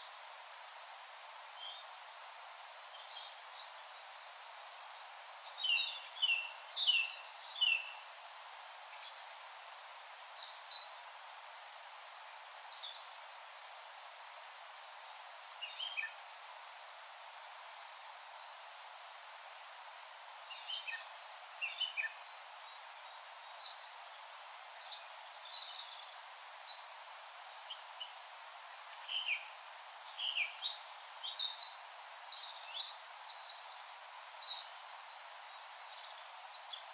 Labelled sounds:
Song Thrush (Turdus philomelos)
- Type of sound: song